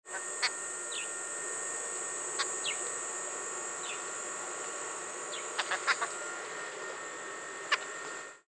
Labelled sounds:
Bare-cheeked Babbler (Turdoides gymnogenys)
- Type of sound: call
- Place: Halali camp, Etosha National Park, Namibia
- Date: 2016-11-14 8:00